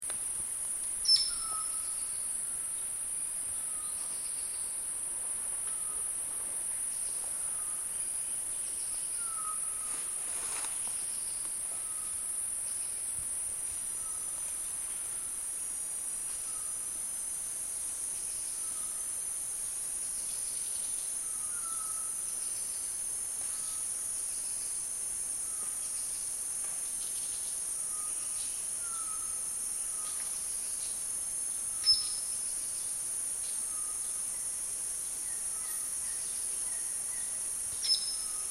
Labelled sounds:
Coleto (Sarcops calvus)
- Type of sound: call
- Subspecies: melanonotus
- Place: Mindanao; Zamboanga, Pasonanca Watershed Reserve, Cabonegro, Philippines
- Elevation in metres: 650
- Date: 2009-12-09
- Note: Previously published on AVoCet as AV10982. Certainty: 100%. ID determined by: not seen. GPS: estimate from Google Earth